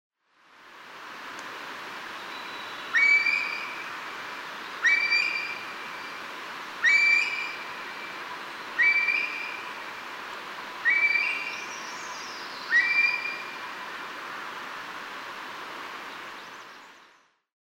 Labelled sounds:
Himalayan Monal (Lophophorus impejanus)
- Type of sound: call
- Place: Chopta, Kedarnath NP, Uttarakhand, India
- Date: 2019-04-17 06:00